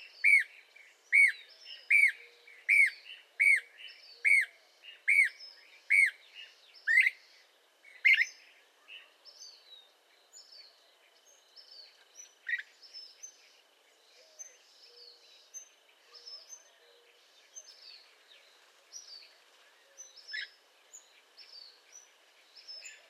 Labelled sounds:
Brown-crested Flycatcher (Myiarchus tyrannulus)